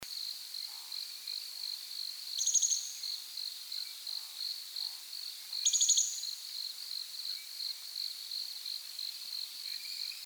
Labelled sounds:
Bukidnon Woodcock (Scolopax bukidnonensis)
- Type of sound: nocturnal flight call
- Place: New Bataan, Compostela Valley, Davao Region, Philippines
- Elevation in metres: 1100
- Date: 2020-02-13 05:20